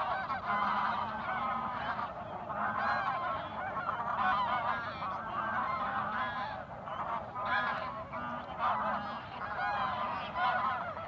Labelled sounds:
Greylag Goose (Anser anser)
- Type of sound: flight call